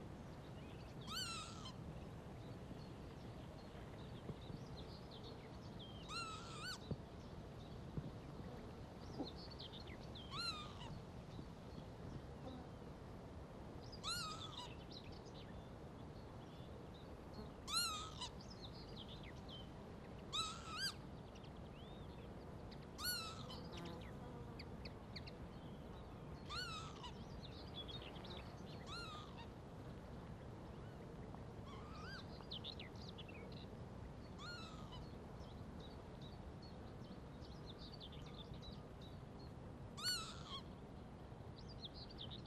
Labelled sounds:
Northern Lapwing (Vanellus vanellus)
- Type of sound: flight call
- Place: Mykolaivs'kyi district, Lviv Oblast, Ukraine
- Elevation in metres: 240
- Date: 2021-06-06 10:30